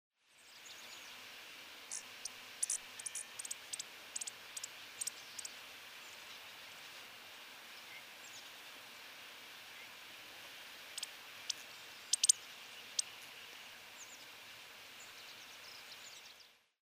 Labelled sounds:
Costa's Hummingbird (Calypte costae)
- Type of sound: flight call
- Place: Kitchen Creek Rd (north section) Cleveland National Forest, San Diego Co, California, United States
- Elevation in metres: 1600
- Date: 2011-06-10 09:49
- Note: in background of another recording, presumed in flight